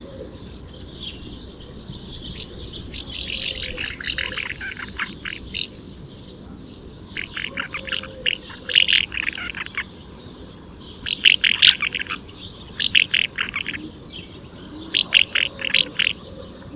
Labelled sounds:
Common House Martin (Delichon urbicum)
- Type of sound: song
- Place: Roselle, Grosseto, Italy
- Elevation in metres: 40
- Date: 2007-07-21
- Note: a bird is perched on its nest after having fed a nestling